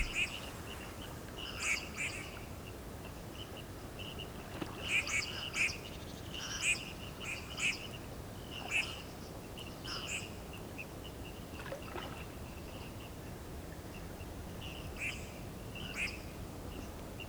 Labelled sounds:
Red-crested Pochard (Netta rufina)
- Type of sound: call
- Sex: male
- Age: adult
- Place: Meijendel, Zuid-Holland, Netherlands
- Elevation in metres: 0
- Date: 2022-12-06 11:30